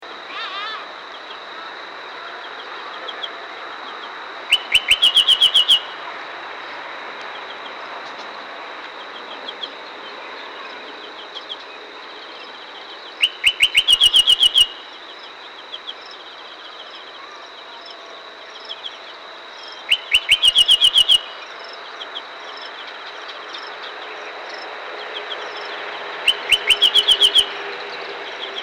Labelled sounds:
African Yellow Warbler (Iduna natalensis)
- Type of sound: call
- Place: Lake Muhazi, Gahini, Rwanda
- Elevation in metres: 1452
- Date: 2009-09-17 06:45
- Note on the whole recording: calling from open perch in scrub about 3m from water edge